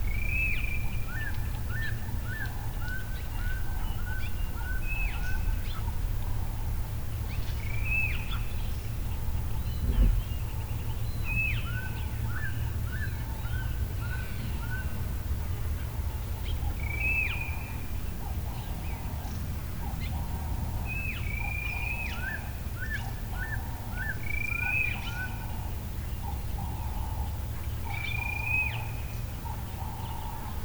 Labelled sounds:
Brubru (Nilaus afer)
- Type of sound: song